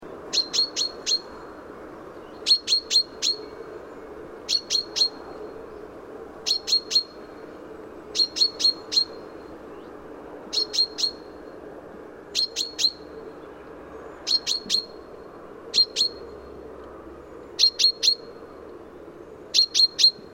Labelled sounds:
Common Chaffinch (Fringilla coelebs)
- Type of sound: call
- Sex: female
- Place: Les Rousses, Jura, Franche-Comté, France
- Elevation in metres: 1100
- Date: 2013-08-02 07:38